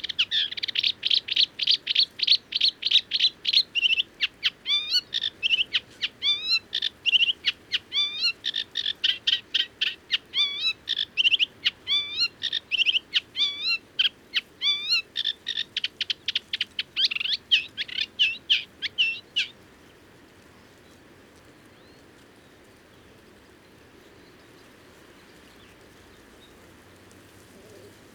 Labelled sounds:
Eurasian Reed Warbler (Acrocephalus scirpaceus)
- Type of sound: song